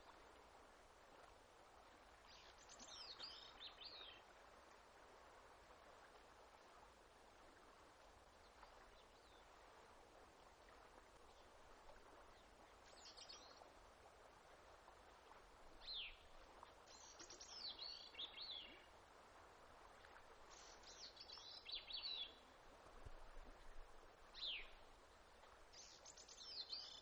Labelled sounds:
Grey-cheeked Thrush (Catharus minimus)
- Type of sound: song
- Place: Nutuvukti Lake North, Alaska, United States
- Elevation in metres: 206
- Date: 2014-07-01